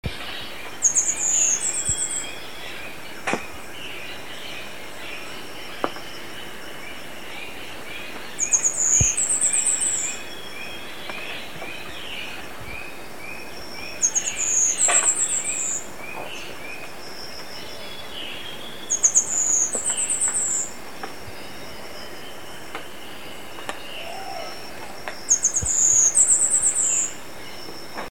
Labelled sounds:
Orange-billed Sparrow (Arremon aurantiirostris)
- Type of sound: song
- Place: Clandestine Chacra I, Cord. Vaquero, San Martin, Peru
- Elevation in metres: 900
- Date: 2005-08-01